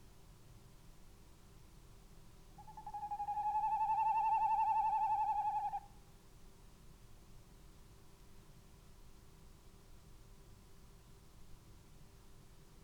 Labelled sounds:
Tawny Owl (Strix aluco)